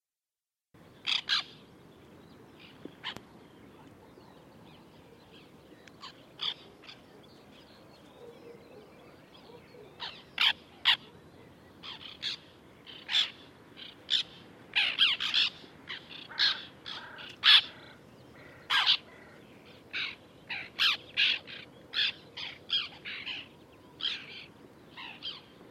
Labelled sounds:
White-winged Tern (Chlidonias leucopterus)
- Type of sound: call
- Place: Biebrza Marshes, Poland
- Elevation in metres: 110
- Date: 2009-05-07 16:20